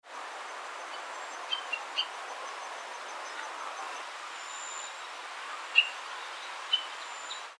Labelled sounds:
Superb Sunbird (Cinnyris superbus)
- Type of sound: flight call
- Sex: male
- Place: northern section along road, Kibale Forest, W Uganda, Uganda
- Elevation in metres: 1400
- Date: 2015-03-06 13:05
- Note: One male calling while visiting different flowers along a stream. One female was seen foraging nearby. Habitat: stream, primary evergreen forest